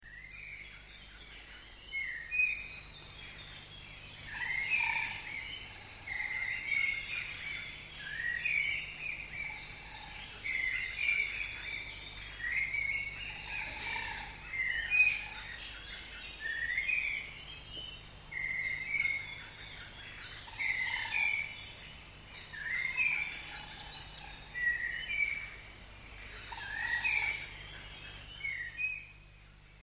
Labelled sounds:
White-chested Alethe (Chamaetylas fuelleborni)
- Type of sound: song
- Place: Ndundulu, Udzungwa Mts, Iringa Region, Tanzania
- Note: An unidentified greenbul also hear as a possible sunbird